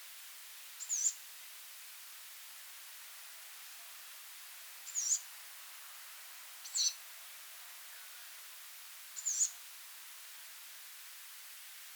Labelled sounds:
Tawny Owl (Strix aluco)